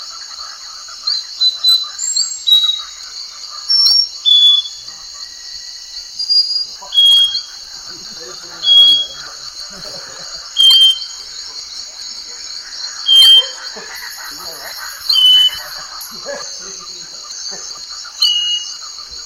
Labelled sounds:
Southern Nightingale-Wren (Microcerculus marginatus)
- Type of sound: song
- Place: Lago Lindo, San Martin, Peru
- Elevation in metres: 650
- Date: 2014-05-21 08:30